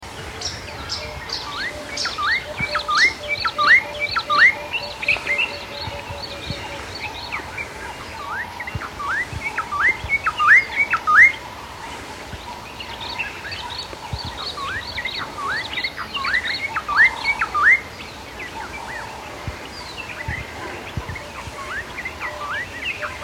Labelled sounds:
White-browed Robin-Chat (Cossypha heuglini)
- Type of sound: song
- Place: Pafuri Picnic Area-Kruger, Limpopo, South Africa
- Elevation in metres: 206
- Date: 2003-10-13